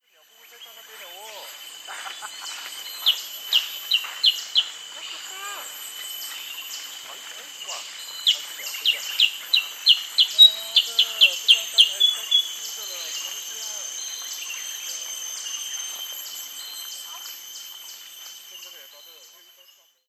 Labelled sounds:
Black-headed Bulbul (Brachypodius melanocephalos)
- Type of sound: song
- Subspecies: atriceps
- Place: Central Catchment Nature Reserve, Singapore
- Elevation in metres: 60
- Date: 2019-04-19 08:30